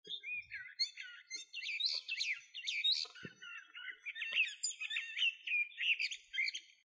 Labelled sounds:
Grey Thrasher (Toxostoma cinereum)
- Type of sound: song
- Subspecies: cinereum
- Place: La Paz, Baja California Sur, Mexico
- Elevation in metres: 20
- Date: 2014-04-19 17:30